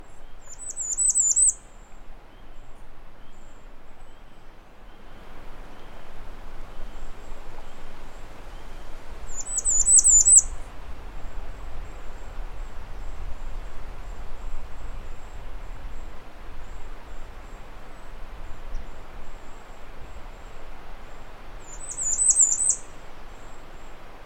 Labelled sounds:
Bay-breasted Warbler (Setophaga castanea)
- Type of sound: song
- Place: Halifax (near Porters Lake), Halifax Regional Municipality, Nova Scotia, Canada
- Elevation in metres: 50
- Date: 2020-06-11 08:58